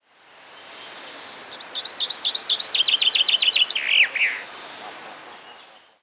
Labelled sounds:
Common Chaffinch (Fringilla coelebs)
- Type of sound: song
- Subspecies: moreletti
- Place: Furnas, São Miguel, Açores, Portugal
- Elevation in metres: 260
- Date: 2015-07-03 14:00